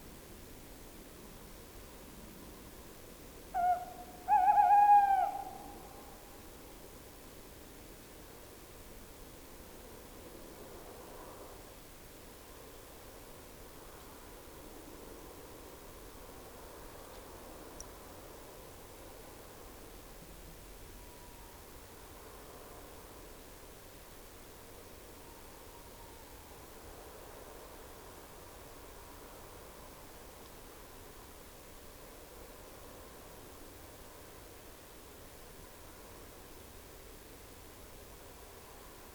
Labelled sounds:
Tawny Owl (Strix aluco)
- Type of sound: song